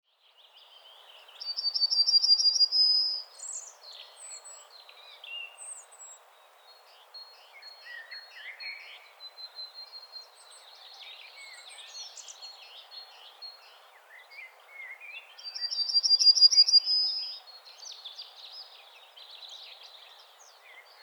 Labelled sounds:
Yellowhammer (Emberiza citrinella)
- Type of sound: song
- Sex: male
- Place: Gmina Strzegowo (near Kowalewo), mławski, mazowieckie, Poland
- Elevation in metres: 120
- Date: 2015-04-25 12:00